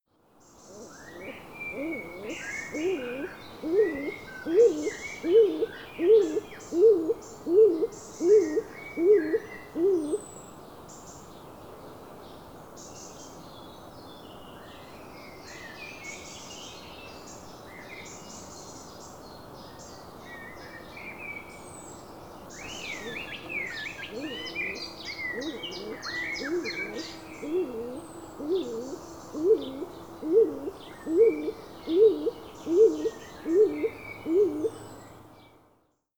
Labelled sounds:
Stock Dove (Columba oenas)
- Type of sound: song
- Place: Dahler Höhe, Essen-Werden, Nordrhein-Westfalen, Germany
- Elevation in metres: 80
- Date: 2016-06-05 05:45